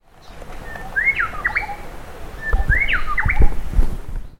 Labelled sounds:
Whiskered Wren (Pheugopedius mystacalis)
- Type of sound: song
- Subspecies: saltuensis
- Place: Unknown road, Santa Rosa de Cabal, Risaralda, Colombia
- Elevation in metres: 2100
- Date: 2018-05-31 11:00